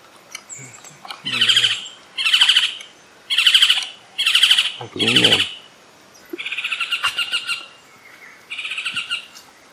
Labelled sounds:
Yellow-tufted Woodpecker (Melanerpes cruentatus)
- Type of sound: song
- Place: Araguaína, State of Tocantins Campus UFT, Brazil
- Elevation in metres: 260
- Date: 2019-07-18 8:31